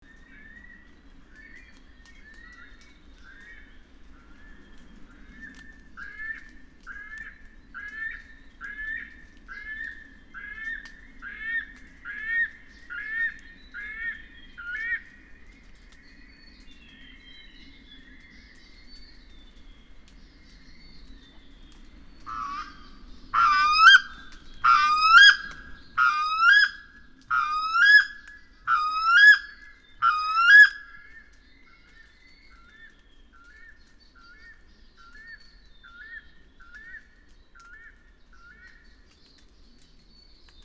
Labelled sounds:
Weka (Gallirallus australis)
- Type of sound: song
- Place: Awatuna, Westland District, West Coast, New Zealand
- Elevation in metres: 130
- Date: 2013-10-16 06:30